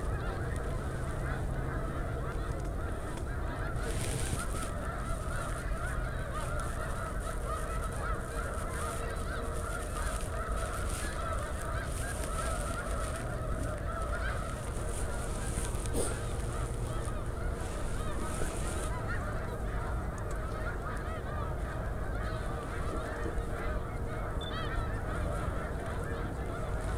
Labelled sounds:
Snow Goose (Anser caerulescens)